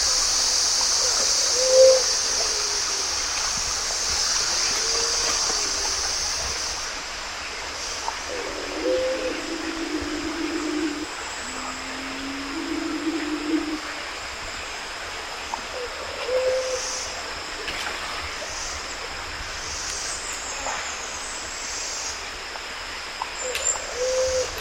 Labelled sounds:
Scarlet-breasted Fruit Dove (Ptilinopus bernsteinii)
- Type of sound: call
- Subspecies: bernsteinii
- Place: Weda, Central Halmahera, North Maluku, Indonesia
- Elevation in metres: 200
- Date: 2013-09-16 11:00